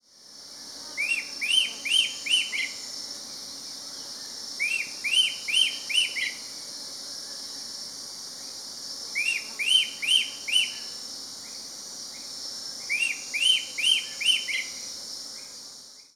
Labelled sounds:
Rufous-tailed Attila (Attila phoenicurus)
- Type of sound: song, hatchling or nestling
- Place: Guaraní, Misiones, Argentina
- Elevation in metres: 340
- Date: 2020-11-10 06:30